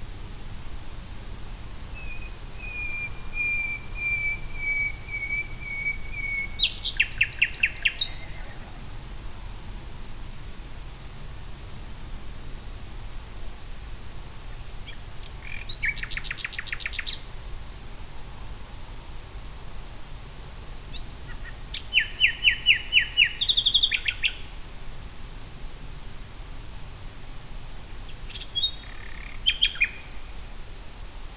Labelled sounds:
Common Nightingale (Luscinia megarhynchos)
- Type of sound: song